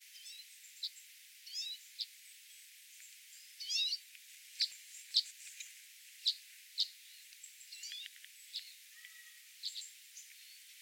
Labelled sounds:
Common Redpoll (Acanthis flammea)
- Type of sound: call, flight call
- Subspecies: flammea
- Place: Bomenland, Vlieland, Netherlands
- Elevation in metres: 10
- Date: 2016-10-19 14:00